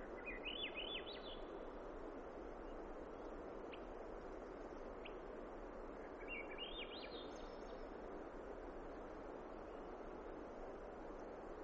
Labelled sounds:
Swainson's Thrush (Catharus ustulatus)
- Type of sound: song